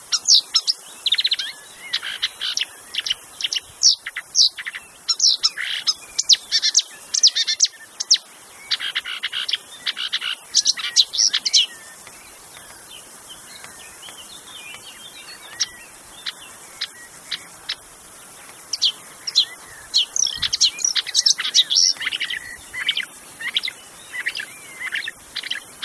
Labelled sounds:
Marsh Warbler (Acrocephalus palustris)
- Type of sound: song